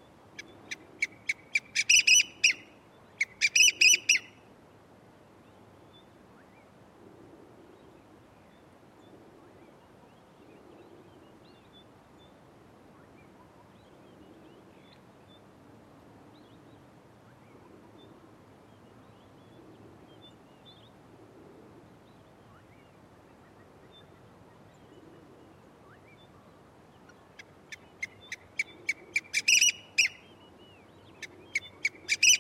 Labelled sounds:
Red-winged Francolin (Scleroptila levaillantii)
- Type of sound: call